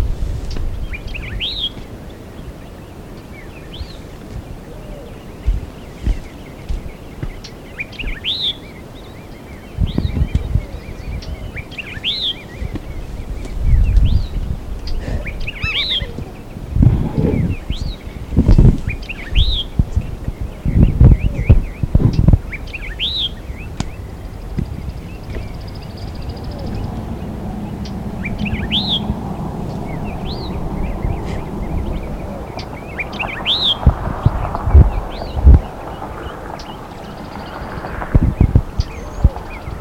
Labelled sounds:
White-eyed Vireo (Vireo griseus)
- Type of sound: song